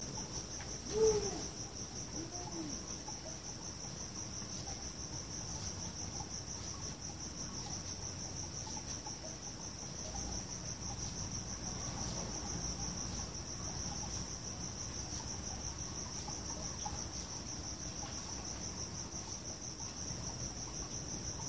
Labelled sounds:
Spotted Eagle-Owl (Bubo africanus)
- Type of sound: call
- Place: Cape Town, Cape Town, Western Cape, South Africa
- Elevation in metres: 30
- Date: 2017-04-03 03:30
- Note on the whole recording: No shortening, there is 25 seconds between calls. Sound amplified for clarity. This was in a garden in an residential suburb